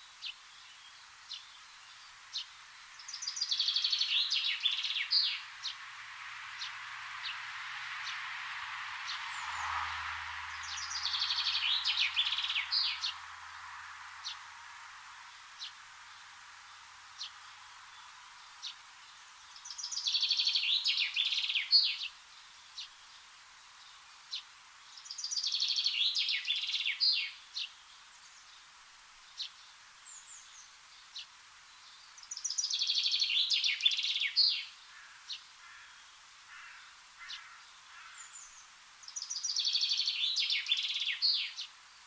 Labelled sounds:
Common Chaffinch (Fringilla coelebs)
- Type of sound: song